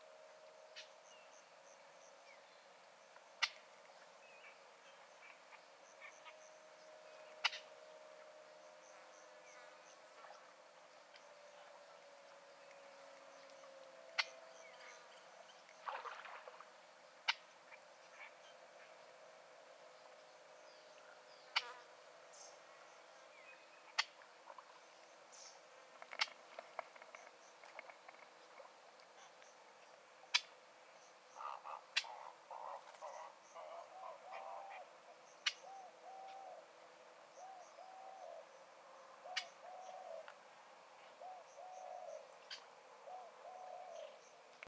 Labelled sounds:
Clamorous Reed Warbler (Acrocephalus stentoreus)
- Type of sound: call